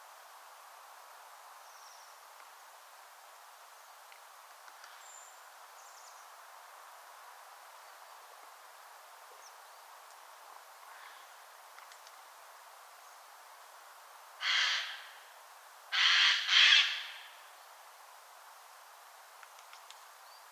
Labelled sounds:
Eurasian Jay (Garrulus glandarius)